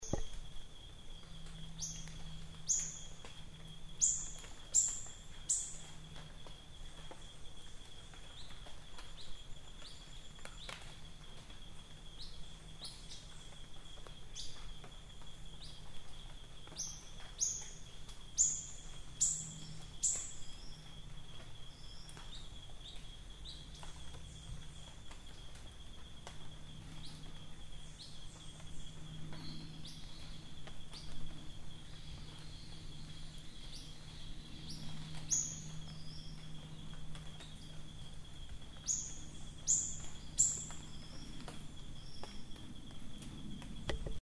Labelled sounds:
Yellow-olive Flatbill (Tolmomyias sulphurescens)
- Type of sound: call
- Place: Puerto Libertador, Córdoba, Colombia
- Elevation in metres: 90
- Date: 2016-10-20 07:20